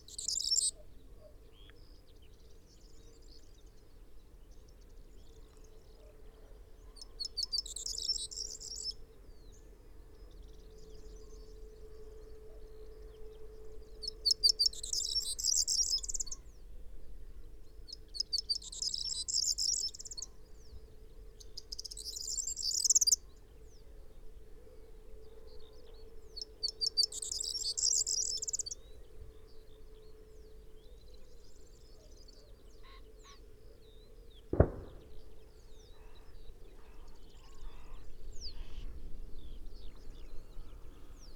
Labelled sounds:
Corn Bunting (Emberiza calandra)
- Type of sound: call